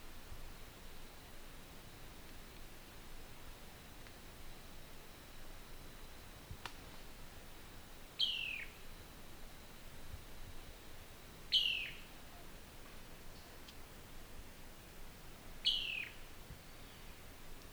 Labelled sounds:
Spot-backed Antshrike (Hypoedaleus guttatus)
- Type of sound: call